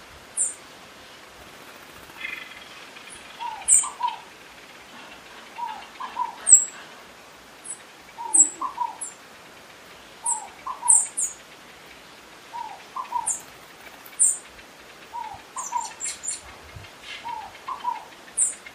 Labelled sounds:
Blue Dacnis (Dacnis cayana)